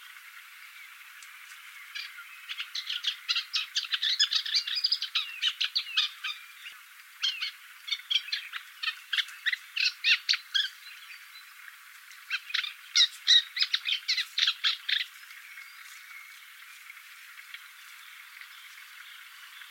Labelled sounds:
Moustached Warbler (Acrocephalus melanopogon)
- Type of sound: song